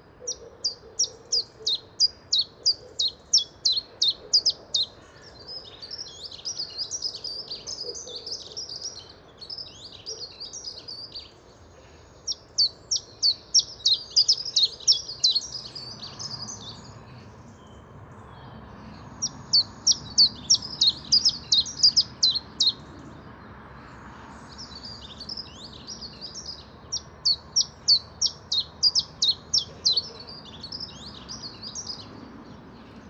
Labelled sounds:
Common Chiffchaff (Phylloscopus collybita)
- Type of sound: song